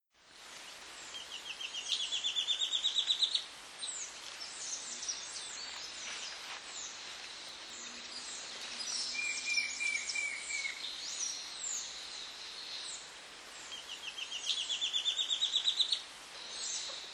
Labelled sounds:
Rufous Gnateater (Conopophaga lineata)
- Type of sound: song
- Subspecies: vulgaris
- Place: Horto Florestal, Ubatuba, São Paulo, Brazil
- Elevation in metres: 20
- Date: 2016-08-20 08:56
- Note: Ave encontrada ao acaso, vocalizando num sub bosque de uma mata secundária adjacente à um rio com vegetação primária . Manteve todo o tempo oculto na vegetação baixa, chegando à se aproximar na borda quando tocava o playback . Ave típica de altitudes superiores à 400 metros , encontrada em área baixa e em crescimento secundário